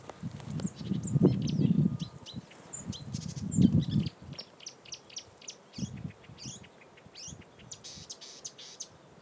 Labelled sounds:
Marsh Warbler (Acrocephalus palustris)
- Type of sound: song
- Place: East Riding of Yorkshire, England, United Kingdom
- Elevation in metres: 0
- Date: 2015-06-13 09:00